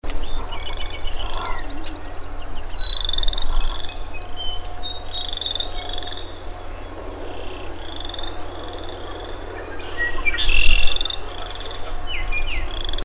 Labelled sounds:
Red-winged Blackbird (Agelaius phoeniceus)
- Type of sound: call
- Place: 3 km south of Fishing Lake, SK, Canada
- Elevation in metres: 3
- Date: 2013-05-28 12:37
- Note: male Recorded on a Marantz PMD661 recorder using a Sennheiser ME66 microphone